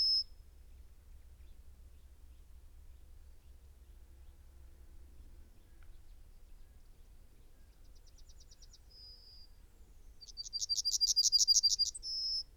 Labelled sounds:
Yellowhammer (Emberiza citrinella)
- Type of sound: song